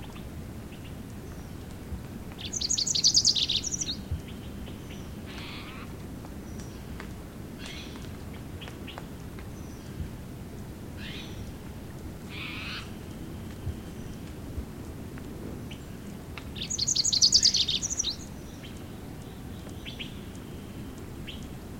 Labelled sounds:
Rufous-crowned Sparrow (Aimophila ruficeps)
- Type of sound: song